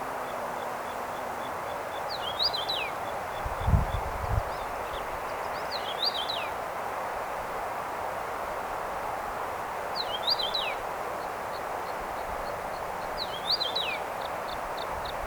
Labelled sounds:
Common Rosefinch (Carpodacus erythrinus)
- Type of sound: song